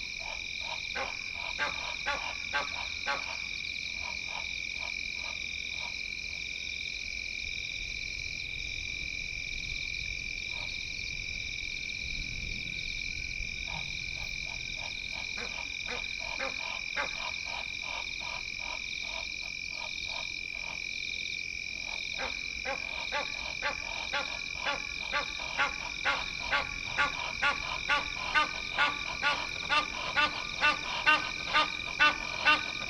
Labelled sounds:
Egyptian Goose (Alopochen aegyptiaca)
- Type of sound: call